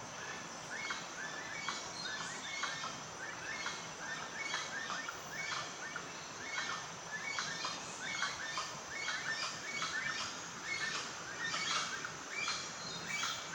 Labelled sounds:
Grey-headed Chachalaca (Ortalis cinereiceps)
- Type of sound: alarm call